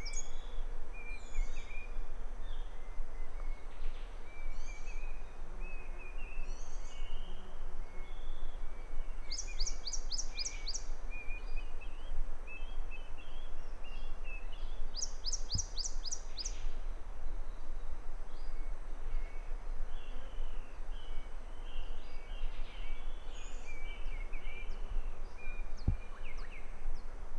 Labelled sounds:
Mistletoebird (Dicaeum hirundinaceum)
- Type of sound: song